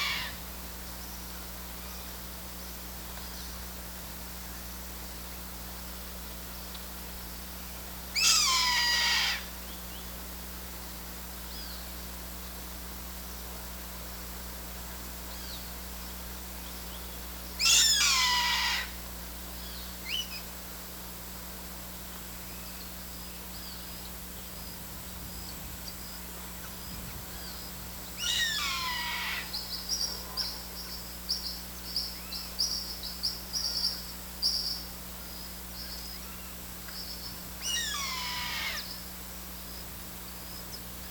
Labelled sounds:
Yellow-headed Caracara (Milvago chimachima)
- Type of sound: song